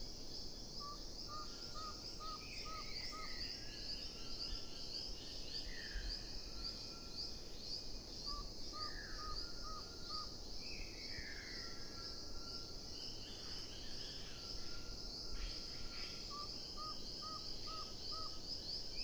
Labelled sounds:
White-shouldered Antshrike (Thamnophilus aethiops)
- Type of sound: song
- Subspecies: aethiops
- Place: Reserva Pumamaki, sector Lisanyacu, junto al río Illoculín, prov. Napo, Ecuador
- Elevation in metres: 750
- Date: 2024-03-26 10:30